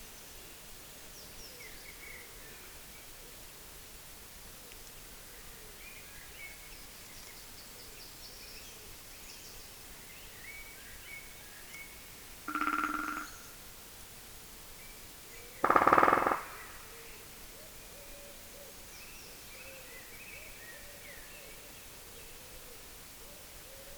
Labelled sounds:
Great Spotted Woodpecker (Dendrocopos major)
- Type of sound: drumming